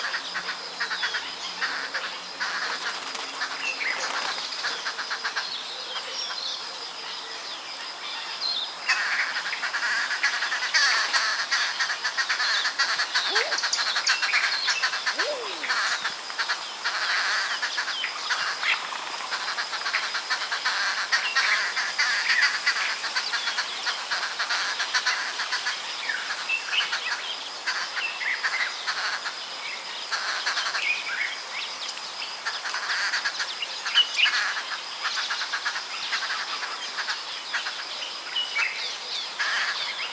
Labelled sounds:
Arrow-marked Babbler (Turdoides jardineii)
- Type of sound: song